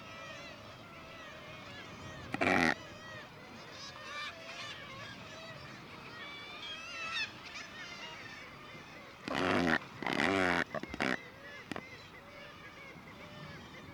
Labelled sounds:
European Shag (Gulosus aristotelis)
- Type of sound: call